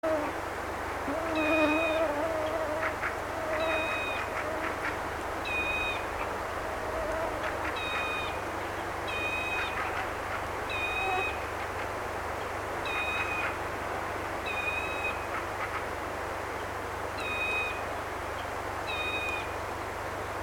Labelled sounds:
Siberian Nuthatch (Sitta arctica)
- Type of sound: begging call
- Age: juvenile
- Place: Momskiy Natsional'nyy Ulus, Sakha Republic, Russian Federation
- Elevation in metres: 340
- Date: 2021-06-20 06:30